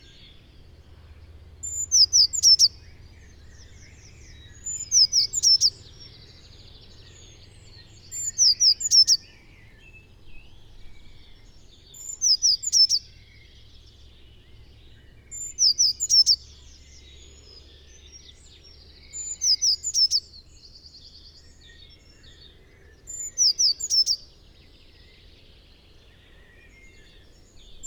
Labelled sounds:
Eurasian Blue Tit (Cyanistes caeruleus)
- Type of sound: song
- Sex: male
- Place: Ryedale District (near Helperthorpe), North Yorkshire, England, United Kingdom
- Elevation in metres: 80
- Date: 2015-05-11 04:54
- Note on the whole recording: Blue tit song ... not filtered ... parabolic ... windy